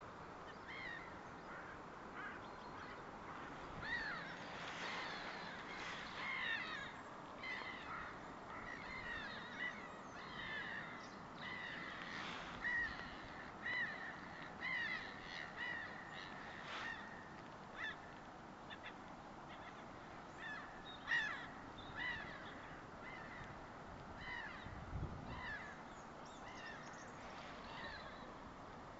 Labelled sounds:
Black-headed Gull (Chroicocephalus ridibundus)
- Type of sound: flight call
- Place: Cheboksary, gorod Cheboksary, Chuvashia, Russian Federation
- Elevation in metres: 150
- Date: 2013-04-06 09:00